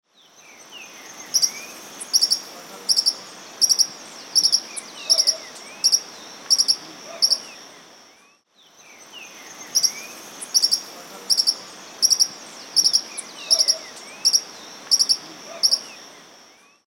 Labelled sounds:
Tropical Kingbird (Tyrannus melancholicus)
- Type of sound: song
- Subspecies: melancholicus
- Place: Palanda, Zamora Chinchipe, Ecuador
- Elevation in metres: 1400
- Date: 2016-02-22 09:30